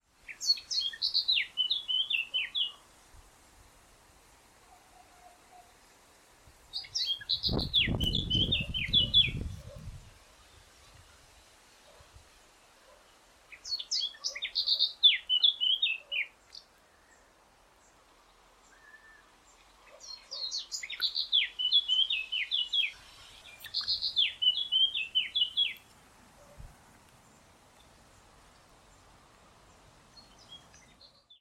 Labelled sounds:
Eurasian Blackcap (Sylvia atricapilla)
- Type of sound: song
- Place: Estuário do Âncora, Caminha, Viana do Castelo, Portugal
- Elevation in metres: 0
- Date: 2023-07-13 18:18